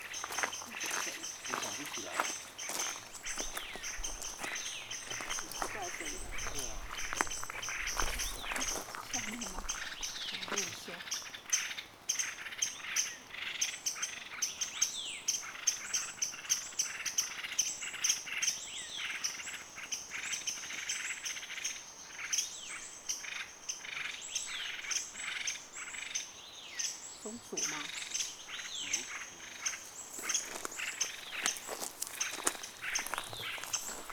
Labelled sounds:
White-eared Sibia (Heterophasia auricularis)
- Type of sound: call
- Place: Lalashan, Taiwan
- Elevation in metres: 1600
- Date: 2021-04-06 16:00